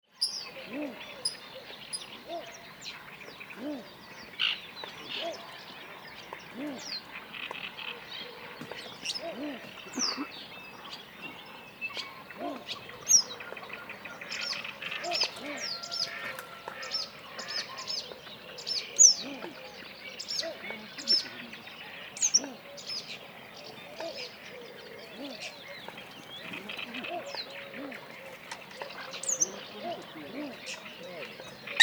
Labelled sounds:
Little Bittern (Ixobrychus minutus)
- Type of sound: song
- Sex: male
- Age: adult
- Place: Gmina Urszulin, Powiat włodawski, lubelskie, Poland
- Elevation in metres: 170
- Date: 2020-05-03 10:30
- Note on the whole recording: Background COVID-19 ;-)